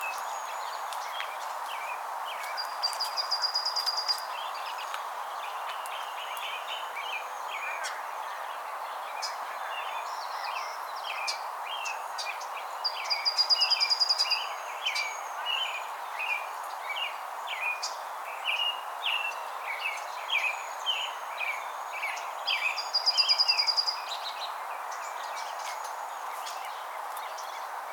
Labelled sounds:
California Towhee (Melozone crissalis)
- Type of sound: song
- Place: East Portal Park (near Sacramento), Sacramento County, California, United States
- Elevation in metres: 10
- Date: 2022-03-21 08:34